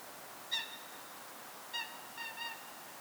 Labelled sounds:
Eurasian Coot (Fulica atra)
- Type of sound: nocturnal flight call
- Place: Arles centre - Elie Giraud, France
- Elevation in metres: 10
- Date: 2023-04-19 00:10